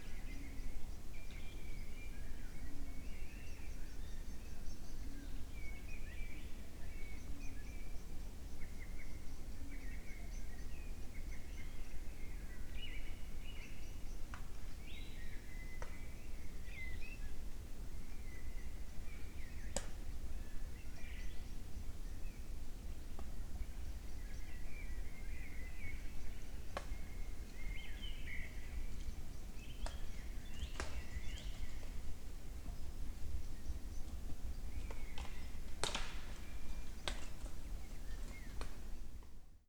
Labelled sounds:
Long-eared Owl (Asio otus)
- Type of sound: song